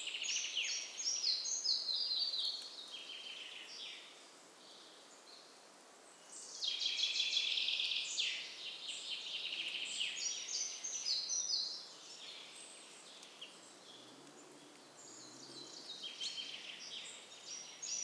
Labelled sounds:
Common Chaffinch (Fringilla coelebs)
- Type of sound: song